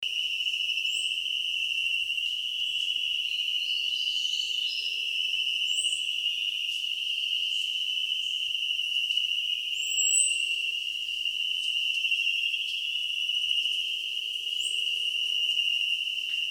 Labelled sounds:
Golden-breasted Fruiteater (Pipreola aureopectus)
- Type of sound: call
- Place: El Dorado lodge, Cumbre trail, Santa Marta, Magdalena, Colombia
- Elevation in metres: 2150
- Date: 2019-06-02 07:49